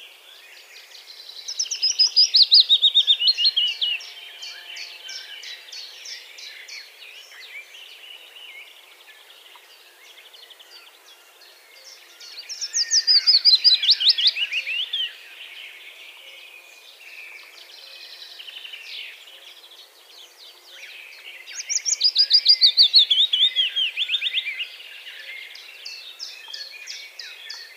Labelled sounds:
Willow Warbler (Phylloscopus trochilus)
- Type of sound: song